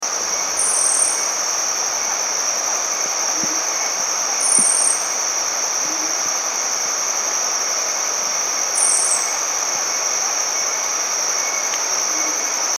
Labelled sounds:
Buzzing Flowerpecker (Dicaeum hypoleucum)
- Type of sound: call
- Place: Minuma Valley, Isabela Province, Luzon, Philippines
- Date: 2000-01-03
- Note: bird giving buzz call three times